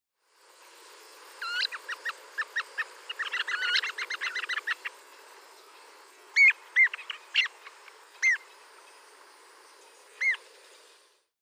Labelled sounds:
Stilt Sandpiper (Calidris himantopus)
- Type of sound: call
- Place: Biolab Road, Canaveral National Seashore, Brevard County, Florida, United States
- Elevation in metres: 0
- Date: 2013-07-25 10:19
- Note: on shore